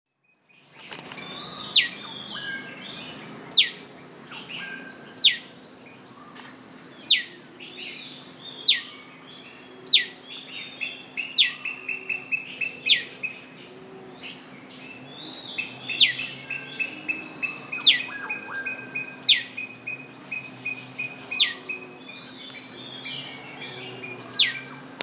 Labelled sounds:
Common Tailorbird (Orthotomus sutorius)
- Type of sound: call
- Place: Ratnapura, Ratnapura, Sabaragamuwa Province, Sri Lanka
- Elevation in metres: 50
- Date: 2021-05-14 08:30